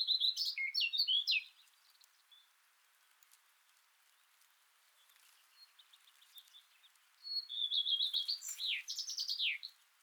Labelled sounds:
Common Redstart (Phoenicurus phoenicurus)
- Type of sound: song